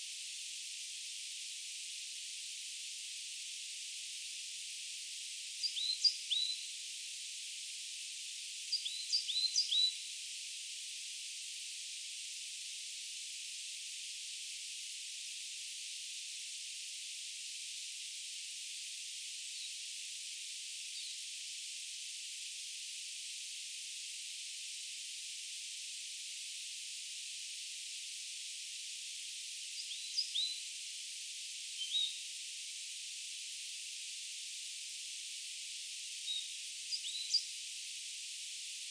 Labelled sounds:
Coal Tit (Periparus ater)
- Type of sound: song